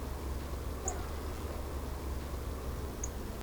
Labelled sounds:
Little Bunting (Emberiza pusilla)
- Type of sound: call
- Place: Heuvelland, West-Vlaanderen, Vlaanderen, Belgium
- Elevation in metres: 90
- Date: 2015-12-17 15:00